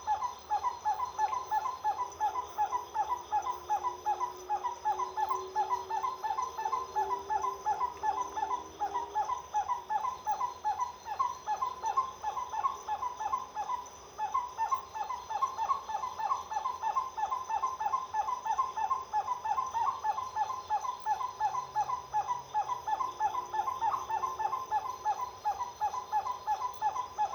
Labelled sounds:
Spot-winged Wood Quail (Odontophorus capueira)